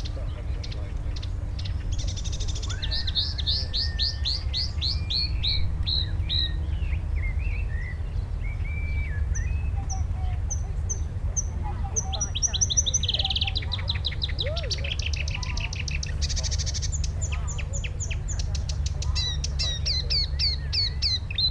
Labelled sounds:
Marsh Warbler (Acrocephalus palustris)
- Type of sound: song